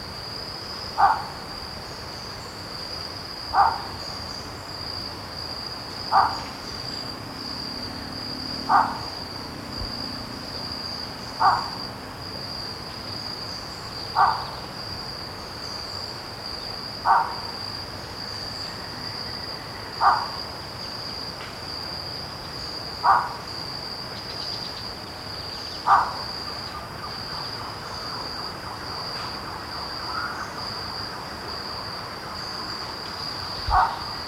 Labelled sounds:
Golden Fruit Dove (Ptilinopus luteovirens)
- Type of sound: call